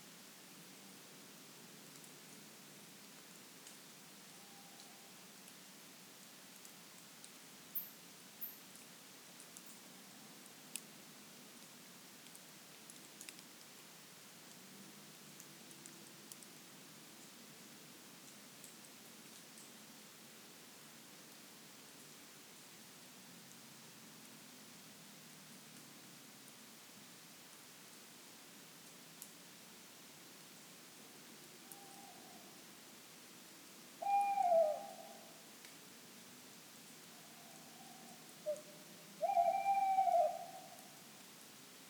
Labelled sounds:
Tawny Owl (Strix aluco)
- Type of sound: song